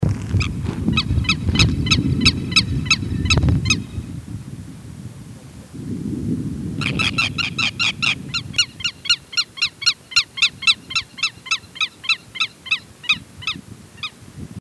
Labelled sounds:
Andean Lapwing (Vanellus resplendens)
- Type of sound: call, flight call
- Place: Azuay: Laguna Illincocha, Cajas plateau, Ecuador
- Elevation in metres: 4000
- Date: 1992-09-03